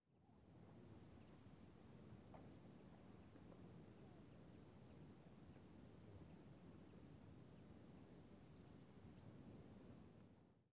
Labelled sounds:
Meadow Pipit (Anthus pratensis)
- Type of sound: call, flight call
- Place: Nordstrand, Skagen, Frederikshavn Municipality, North Denmark Region, Denmark
- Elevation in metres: 0
- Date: 2022-04-25 07:15
- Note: migrating birds